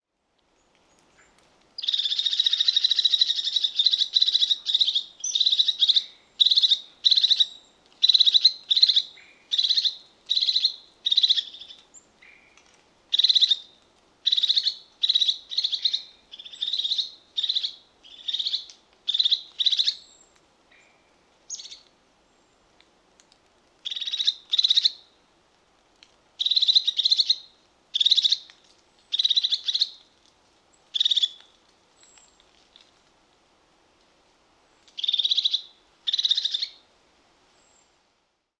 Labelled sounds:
European Crested Tit (Lophophanes cristatus)
- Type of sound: call
- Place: Forsbacka, Vindeln Municipality, Västerbottens län, Sweden
- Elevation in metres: 220
- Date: 2023-08-10 16:00